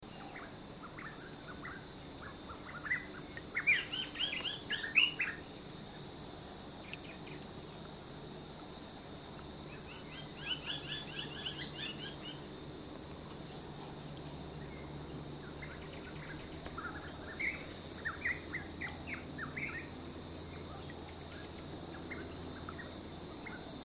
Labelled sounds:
Mangrove Honeyeater (Gavicalis fasciogularis)
- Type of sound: call
- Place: Tweed Heads South, Tweed Shire Council, New South Wales, Australia
- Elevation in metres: 0
- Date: 2016-12-28 07:00
- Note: Birds calling from mangroves